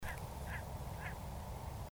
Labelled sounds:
Great Crested Grebe (Podiceps cristatus)
- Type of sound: call
- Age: adult
- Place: Great Britain (near Longstanton), Cambridgeshire, England, United Kingdom
- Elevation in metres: 10
- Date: 2011-03-19 10:00